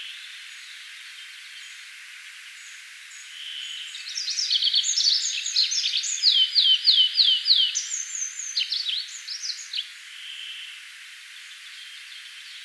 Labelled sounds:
Olive-backed Pipit (Anthus hodgsoni)
- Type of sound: song